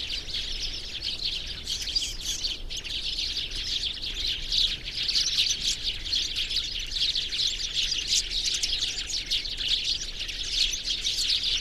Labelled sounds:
Eurasian Tree Sparrow (Passer montanus)
- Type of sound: call